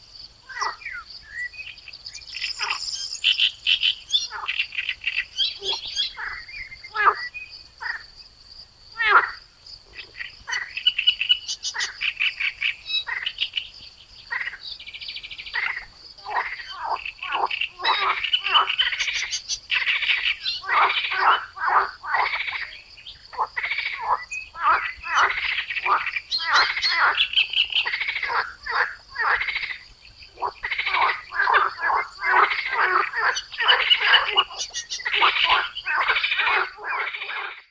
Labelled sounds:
Great Reed Warbler (Acrocephalus arundinaceus)
- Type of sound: song